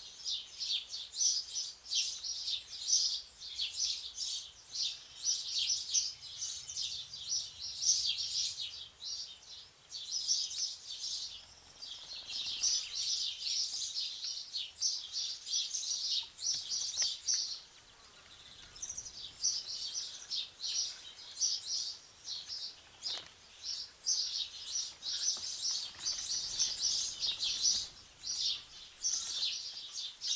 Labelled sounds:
House Sparrow (Passer domesticus)